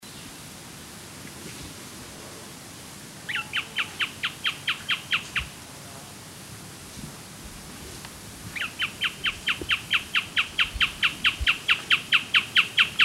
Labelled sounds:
Magdalena Tapaculo (Scytalopus rodriguezi)
- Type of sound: song
- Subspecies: rodriguezi
- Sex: male
- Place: Huila: Finca Merenberg, Colombia
- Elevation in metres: 2235
- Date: 2003-02-22 15:50
- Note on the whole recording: Collected (ICN 34842). Tape ref. B 128-134, 166-181